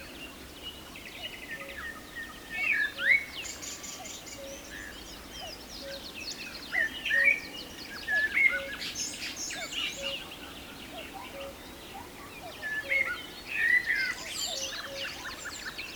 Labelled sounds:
Common Blackbird (Turdus merula)
- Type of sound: song